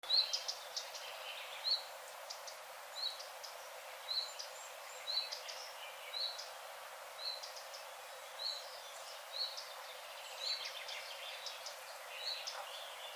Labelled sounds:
Common Redstart (Phoenicurus phoenicurus)
- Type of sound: call
- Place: ruta galaroza-castaños del robledo, huelva, andalucía, Spain
- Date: 2015-06-07
- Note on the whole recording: Esta especie no cría normalmente en esta latitud, sólo en bosques de tipo atlántico a una buena altura. Ésta es una de las pocas poblaciones en Andalucía. Su llamada de alarma es diferente a las de otros Phoenicurus phoenicurus europeos. Este ecosistema es muy particular, pues al ser una zona montañosa a cierta altura y por su situación geográfica tiene un microclima poco común, es una isla de bosque tipo atlántico en una zona preminentemente mediterránea. hay muchos árboles planifolios, destacan las cinco especies de quercíneas que se pueden encontrar en la zona, y un rico sotobosque de matorral muy exuberante entre cuyas especies se encuentran los helechos. Además hay multitud de arroyos que hacen el ambiente aún más fresco y húmedo